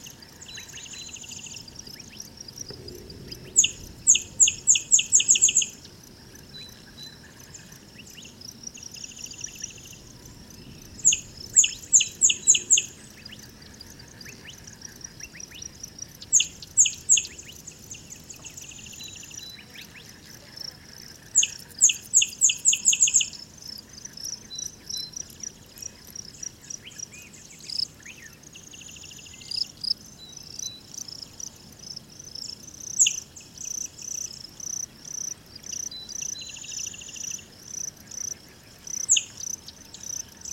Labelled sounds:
Rufous-winged Sparrow (Peucaea carpalis)
- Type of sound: song